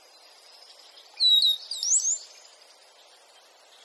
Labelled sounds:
Brown-headed Cowbird (Molothrus ater)
- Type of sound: call
- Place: Yolo Bypass Wildlife Area, Yolo County, California, United States
- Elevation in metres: 10
- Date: 2020-04-25 09:00